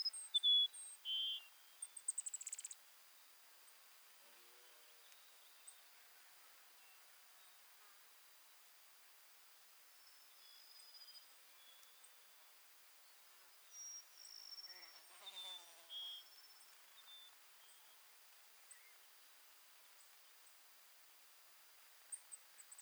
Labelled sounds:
Cassin's Sparrow (Peucaea cassinii)
- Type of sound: song